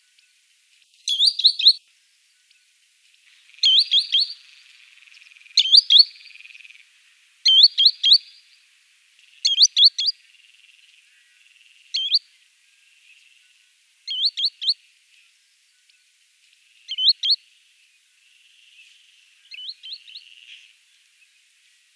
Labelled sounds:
Green Sandpiper (Tringa ochropus)
- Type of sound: flight call
- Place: Diaccia Botrona marsh, Castiglione della Pescaia, Italy
- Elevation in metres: 0
- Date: 2013-03-27 18:00